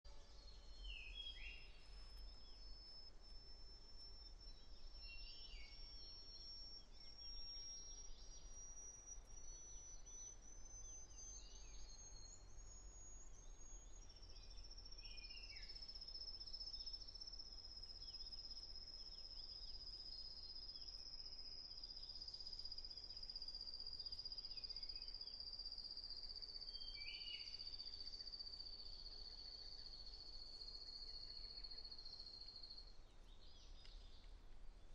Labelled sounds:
Yellow-bellied Bush Warbler (Horornis acanthizoides)
- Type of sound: song
- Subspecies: acanthizoides
- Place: Hailuogou, Gongga Shan, Sichuan Sheng, China
- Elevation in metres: 2500
- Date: 2016-06-06 10:30
- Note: In dense bamboo understorey